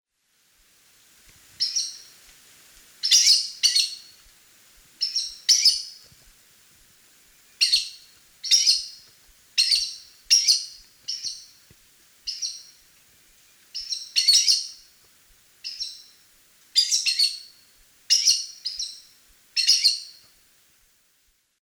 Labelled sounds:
Pale-mandibled Aracari (Pteroglossus erythropygius)
- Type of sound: call
- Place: Esmeraldas: Reserva Jatun Sacha de Bilsa, Ecuador
- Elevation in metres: 550
- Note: Moore et al. 2013: Bird Sounds of Ecuador DVD 3 or more birds